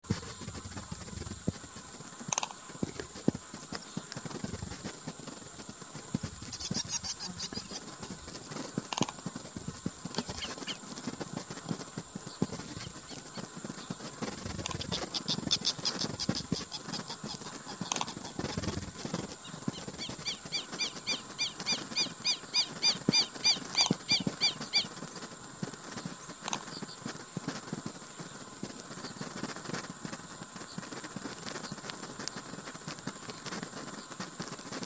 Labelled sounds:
Jabiru (Jabiru mycteria)
- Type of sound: alarm call
- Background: (Tachycineta leucorrhoa), (Jacana jacana)
- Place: Rincón de los Ciervos, Departamento de Artigas, Uruguay
- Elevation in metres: 00
- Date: 2021-04-06 17:00